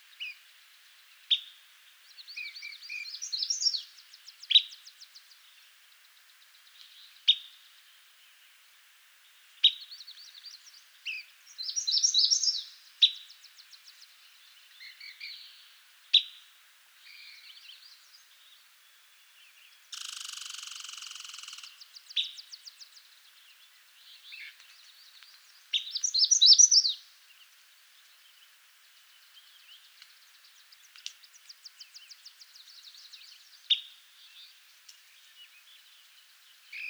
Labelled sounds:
Alder Flycatcher (Empidonax alnorum)
- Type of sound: call